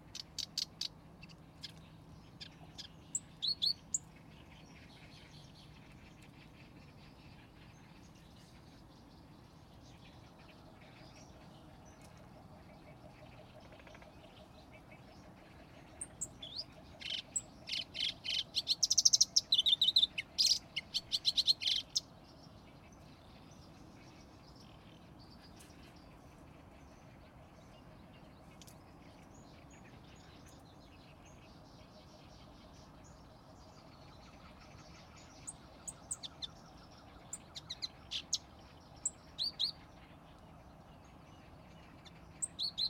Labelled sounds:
Black-browed Reed Warbler (Acrocephalus bistrigiceps)
- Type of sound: song